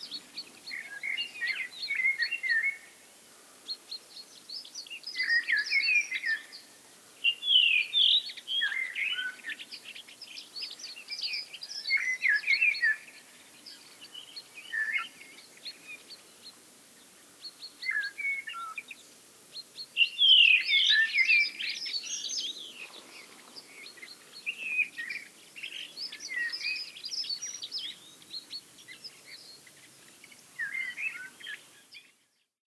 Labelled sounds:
Mistle Thrush (Turdus viscivorus)
- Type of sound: song